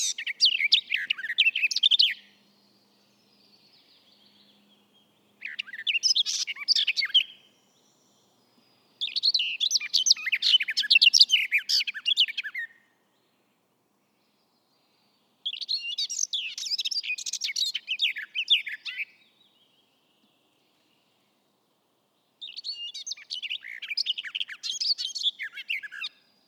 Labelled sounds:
Garden Warbler (Sylvia borin)
- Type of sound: song